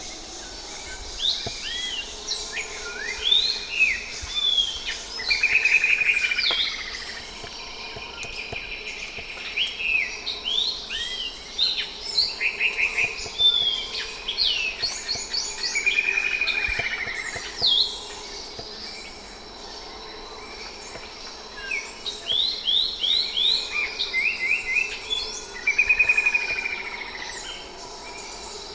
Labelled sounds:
Epaulet Oriole (Icterus cayanensis)
- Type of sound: song
- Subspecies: chrysocephalus
- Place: Caracaraí, Roraima, Brazil
- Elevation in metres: 100
- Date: 2016-01-21 08:00